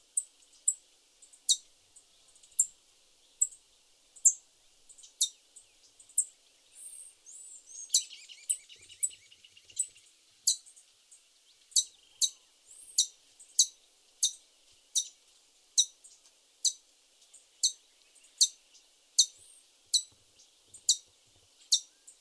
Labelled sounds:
Prevost's Ground Sparrow (Melozone biarcuata)
- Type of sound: call